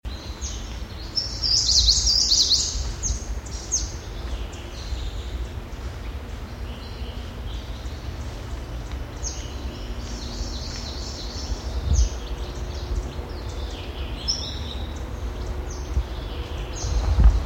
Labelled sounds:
Davison's Leaf Warbler (Phylloscopus intensior)
- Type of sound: call, song
- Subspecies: muleyitensis
- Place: Doi Inthanon, Km 37 jeep track, Thailand
- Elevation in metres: 1900
- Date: 1994-12-30 11:30
- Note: no modification